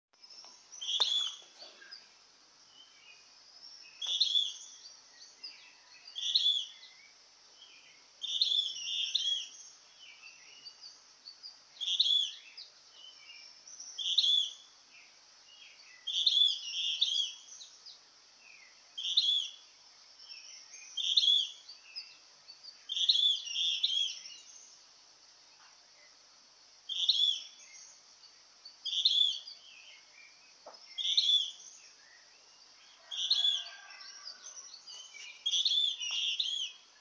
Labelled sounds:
Yellow-bellied Elaenia (Elaenia flavogaster)
- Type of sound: dawn song, song
- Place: Barrio Malabar, Ibagué, Tolima, Colombia
- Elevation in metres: 1300
- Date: 2019-03-21 05:45
- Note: Canto al amanecer